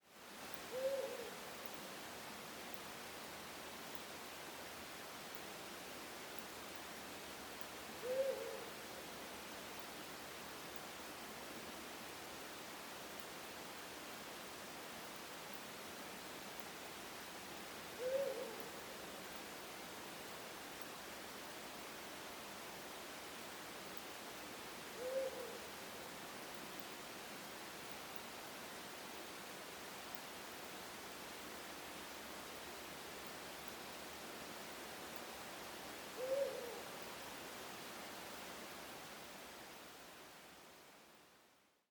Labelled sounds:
Eurasian Eagle-Owl (Bubo bubo)
- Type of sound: female bird song
- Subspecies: bubo
- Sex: female
- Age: adult
- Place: Genova, Italy
- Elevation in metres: 0
- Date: 2020-12-07 21:43